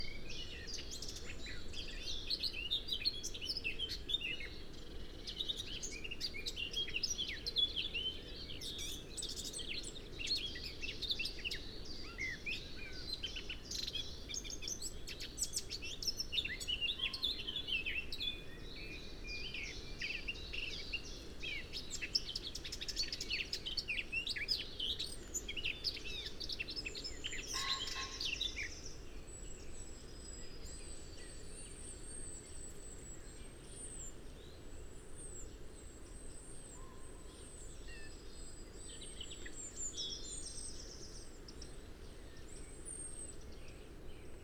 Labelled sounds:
Eurasian Blackcap (Sylvia atricapilla)
- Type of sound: song
- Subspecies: atricapilla
- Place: Ryedale District, (near West Lutton), North Yorkshire, England, United Kingdom
- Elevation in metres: 100
- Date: 2019-04-09 06:34